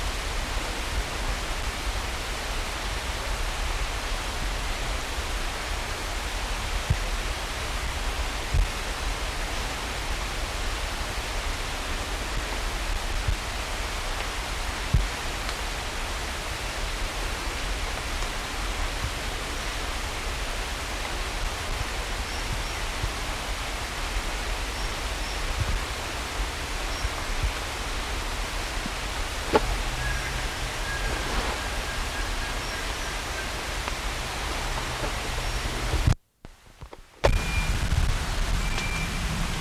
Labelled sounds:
Andean Pygmy Owl (Glaucidium jardinii)